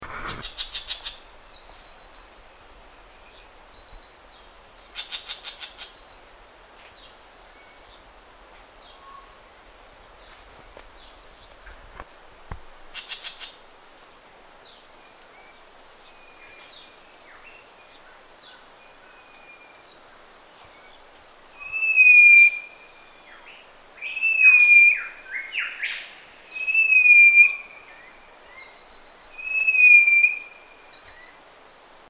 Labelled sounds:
Chestnut-bellied Monarch (Monarcha castaneiventris)
- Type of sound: song
- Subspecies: castaneiventris
- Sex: male
- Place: c2km SW of Tiratonga, Isabel Province, Solomon Islands
- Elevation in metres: 650
- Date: 2015-09-24 07:05
- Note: Probably same bird as XC290250